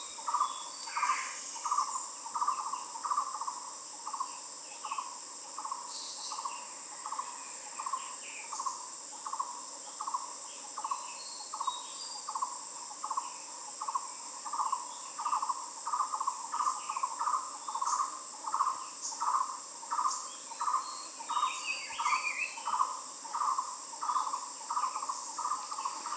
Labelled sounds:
Green-eared Barbet (Psilopogon faiostrictus)
- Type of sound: song
- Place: Kaeng Krachan National Park, Km 30-32 past Panoenthung Campsite, Phetchaburi, Thailand
- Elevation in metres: 900
- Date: 2024-03-12 07:00